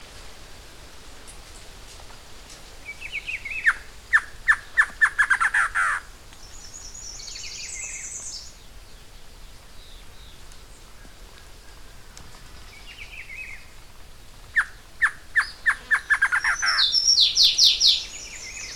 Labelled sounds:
Silvery-cheeked Antshrike (Sakesphorus cristatus)
- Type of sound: song
- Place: Boa Nova dry area, Bahia, Brazil
- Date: 2004-02-04 08:30
- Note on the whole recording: ID certainty 100%. (Archiv. tape 307 side A track 1 seq. C)